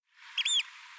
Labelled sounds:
Eurasian Oystercatcher (Haematopus ostralegus)
- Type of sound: alarm call, flight call
- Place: Çardak Lagünü, Lapseki, Çanakkale, Turkey
- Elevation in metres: 0
- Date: 2019-04-10 18:59